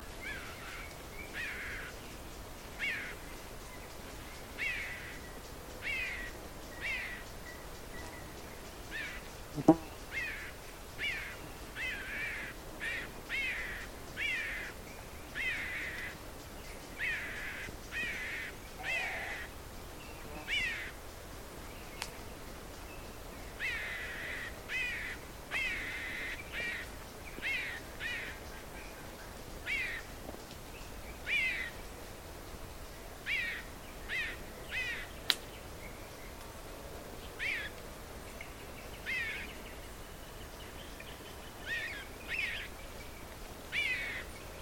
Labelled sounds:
Black-crowned Tanager (Phaenicophilus palmarum)
- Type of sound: call
- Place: Francisco Alberto Caamano Parque Nacional, Azua, Dominican Republic
- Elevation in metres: 40
- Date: 2013-10-30 13:02